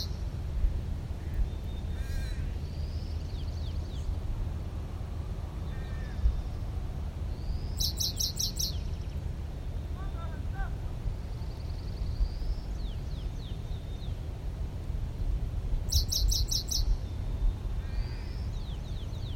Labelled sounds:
Spotted Towhee (Pipilo maculatus)
- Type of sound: song